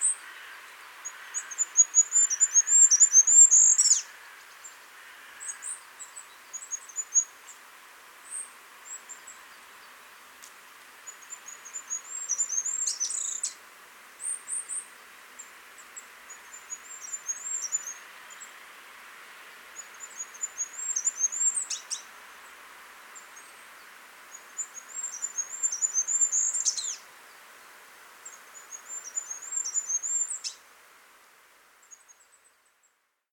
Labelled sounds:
Goldcrest (Regulus regulus)
- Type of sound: song